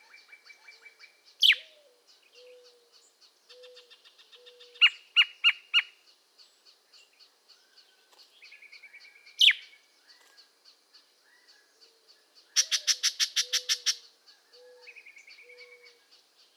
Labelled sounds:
Yellow-breasted Chat (Icteria virens)
- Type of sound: song